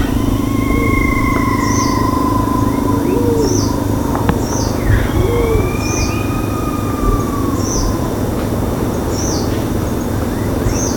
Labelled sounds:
Philippine Megapode (Megapodius cumingii)
- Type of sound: song